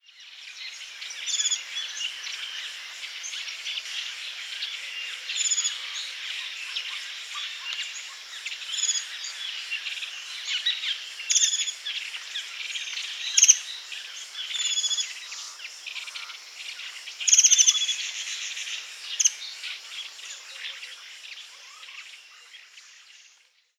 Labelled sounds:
Rufous Sibia (Heterophasia capistrata)
- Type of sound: call
- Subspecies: nigriceps
- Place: Kalsee Eco-Lodge, Annapurna, Pokhara, Nepal
- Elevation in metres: 1900
- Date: 2023-10-30 06:56